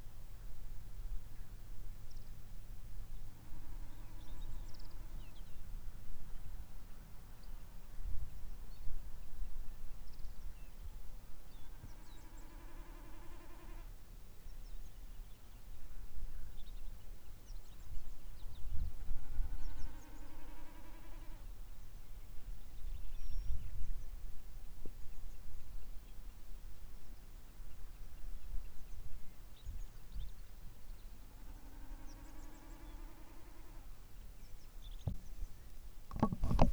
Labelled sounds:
Common Snipe (Gallinago gallinago)
- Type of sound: song